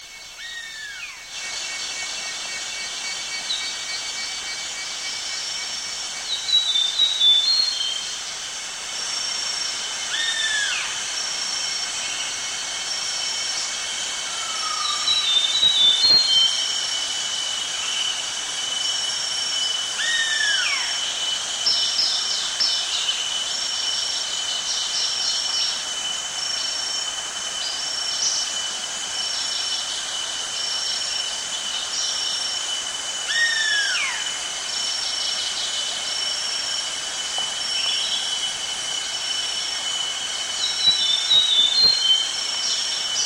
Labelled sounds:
Brown Fulvetta (Alcippe brunneicauda)
- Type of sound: song
- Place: Sabah, Malaysia
- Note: Previously published on AVoCet as AV4798. Certainty: 100%. ID determined by: not specifically indicated; recordist normally sees birds recorded and indicates if any question [Ed.: close match to several XC cuts]. GPS: very rough estimate from Google Earth